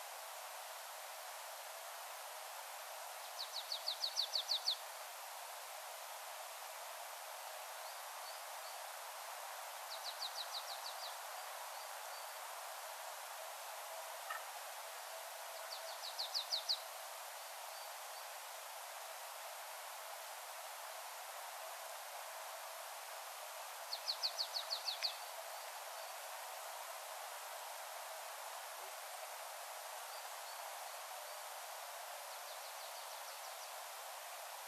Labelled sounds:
Marsh Tit (Poecile palustris)
- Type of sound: song